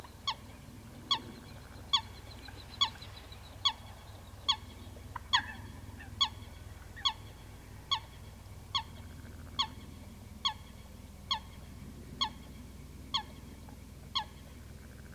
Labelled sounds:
Eurasian Coot (Fulica atra)
- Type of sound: call
- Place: Le Plessis-Lastelle, Manche, Normandie, France
- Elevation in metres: 0
- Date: 2018-04-26 22:35